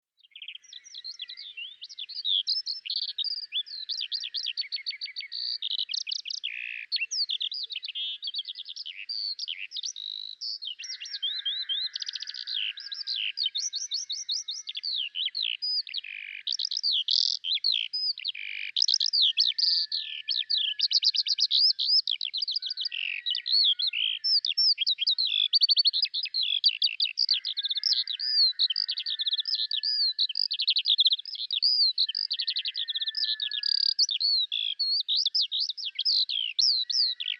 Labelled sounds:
Eurasian Skylark (Alauda arvensis)
- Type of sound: song
- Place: Baaigemkouter, Munte, Oost-Vlaanderen, Belgium
- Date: 2007-04-09 08:10